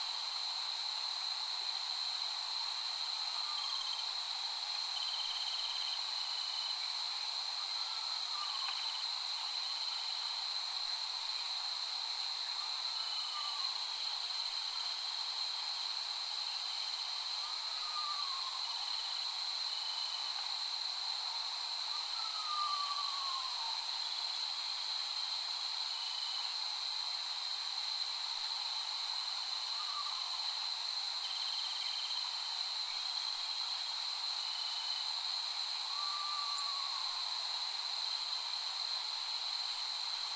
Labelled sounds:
Eastern Screech Owl (Megascops asio)
- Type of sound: song
- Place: Honness @ Slaterville Rd (near Ithaca), Tompkins County, New York, United States
- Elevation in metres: 240
- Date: 2021-09-29 02:00